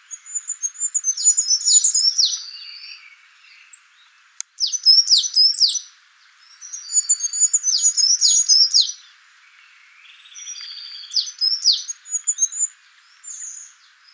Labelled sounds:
Coal Tit (Periparus ater)